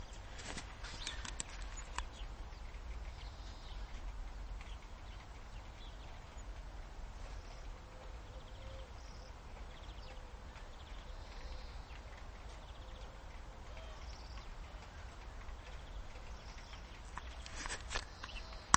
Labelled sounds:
European Greenfinch (Chloris chloris)
- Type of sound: song
- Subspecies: chloris
- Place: Gmina Kęty (near Kęty), Powiat oświęcimski, Małopolskie, Poland
- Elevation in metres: 280
- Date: 2021-03-05 13:24